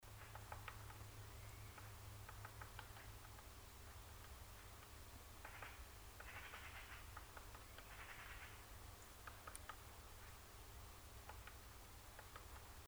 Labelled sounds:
Great Spotted Woodpecker (Dendrocopos major)
- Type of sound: drumming
- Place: río jándula, sierra de andújar, jaén, andalucía, Spain
- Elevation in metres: 240
- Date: 2017-11-23
- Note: Un ejemplar buscando alimento en un tronco de árbol. El hábitat consiste en bosque mixto de pinos y encinas con matorral mediterráneo a la orilla de un río caudaloso